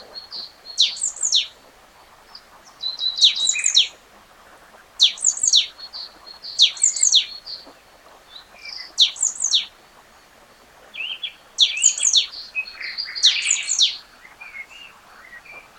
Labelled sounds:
Great Tit (Parus major)
- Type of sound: call